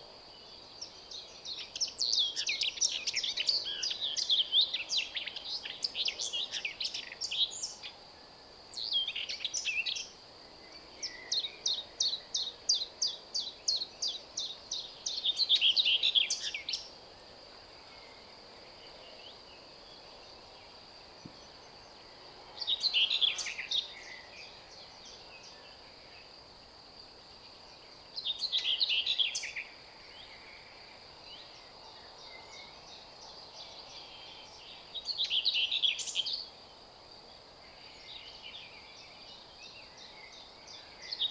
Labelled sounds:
Common Whitethroat (Curruca communis)